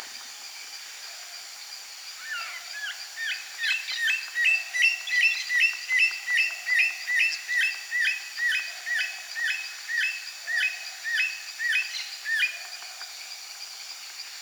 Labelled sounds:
Yellow-billed Nunbird (Monasa flavirostris)
- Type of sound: song
- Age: adult
- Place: Monte Alto, Departamento de Pando, Bolivia
- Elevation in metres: 280
- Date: 2022-09-22 16:14